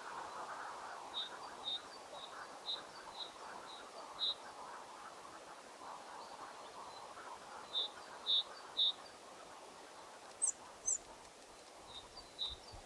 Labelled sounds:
Semicollared Flycatcher (Ficedula semitorquata)